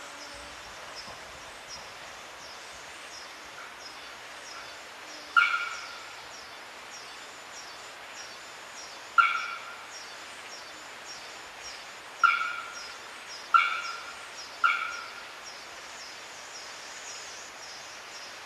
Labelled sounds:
Bearded Bellbird (Procnias averano)